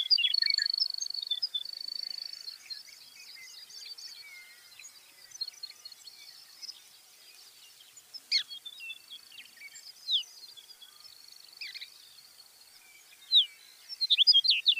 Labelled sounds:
Chestnut-collared Longspur (Calcarius ornatus)